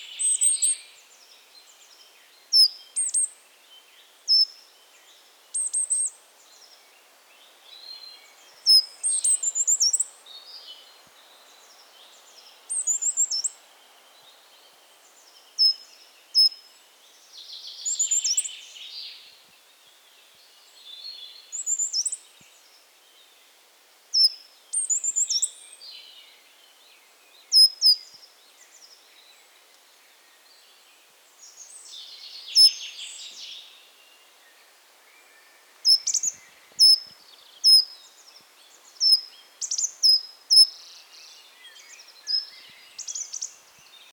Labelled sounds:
Coal Tit (Periparus ater)
- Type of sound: call